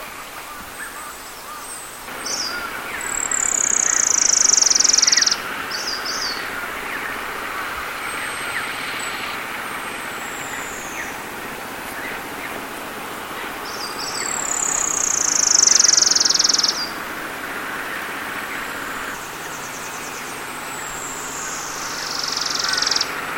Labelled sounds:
Buff-barred Warbler (Phylloscopus pulcher)
- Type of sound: song
- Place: Bei Zha Forest Reserve, Qinghai, China
- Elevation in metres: 4000
- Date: 2014-07-09 09:30